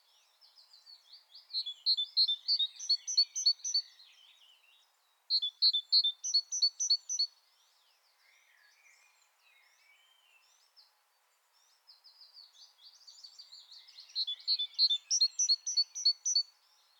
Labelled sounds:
Great Tit (Parus major)
- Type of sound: song
- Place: Södra hällarna, Visby, Gotland, Sweden
- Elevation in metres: 20
- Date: 2019-06-05 04:05
- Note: In dense forest